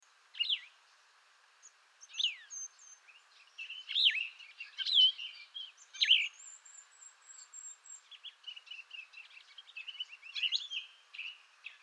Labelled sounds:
Plumbeous Vireo (Vireo plumbeus)
- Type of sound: call, song
- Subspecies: plumbeus
- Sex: male
- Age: adult
- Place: South Fork Cave Creek Canyon, Chiricahua Mountains, Cochise County, Arizona, United States
- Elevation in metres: 1600
- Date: 2020-04-26 08:31
- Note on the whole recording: individual no 2 recorded on this date; from the canopy of 10m oaks; typical song, with several periods of "complex song," including after 0:45 (a long one, but unfortunate overlay of Ruby-crowned Kinglet), 4:10 to 4:25, and 5:01 to 5:53 in four installments; calls at 3:36, 5:14